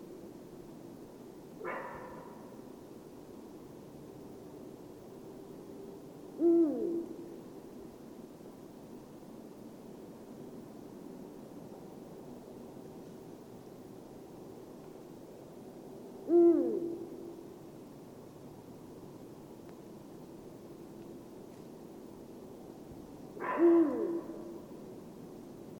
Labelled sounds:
Eurasian Eagle-Owl (Bubo bubo)
- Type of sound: song